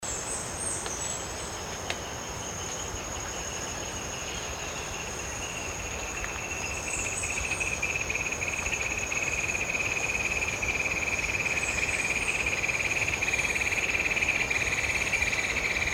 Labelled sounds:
Plain-brown Woodcreeper (Dendrocincla fuliginosa)
- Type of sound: rattle
- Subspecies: ridgwayi
- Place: Pichincha: Río Guaycuyacu, Ecuador
- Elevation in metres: 510
- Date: 2014-03-01 07:00